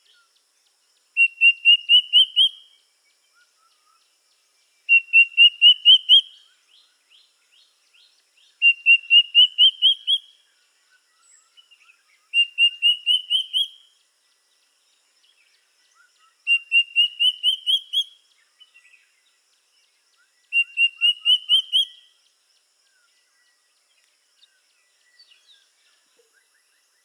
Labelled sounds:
Square-tailed Drongo-Cuckoo (Surniculus lugubris)
- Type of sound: song